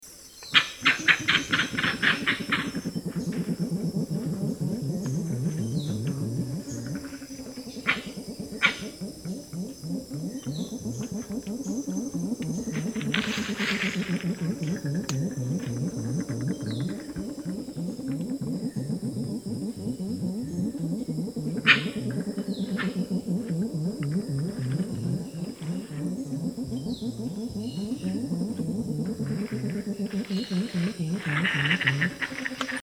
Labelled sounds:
Grey-winged Trumpeter (Psophia crepitans)
- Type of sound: call, song
- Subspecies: napensis
- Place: Yasuní Research Station, Parque Nacional Yasuní, Orellana, Ecuador
- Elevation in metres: 250
- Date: 2010-08-23 15:00